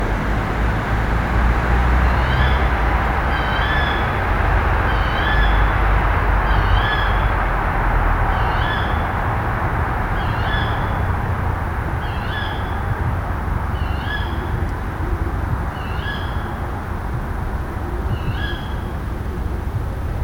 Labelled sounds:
Tawny Owl (Strix aluco)
- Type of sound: call
- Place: Volkspark Schönholzer Heide (near Berlin), Berlin, Germany
- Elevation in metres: 40
- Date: 2019-09-01 04:39